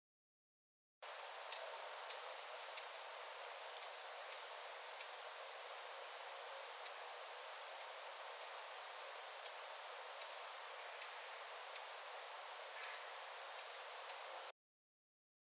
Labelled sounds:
Lesser Whitethroat (Curruca curruca)
- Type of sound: call
- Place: Poznań, Poznań, Wielkopolskie, Poland
- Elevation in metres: 80
- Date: 2020-06-03 06:30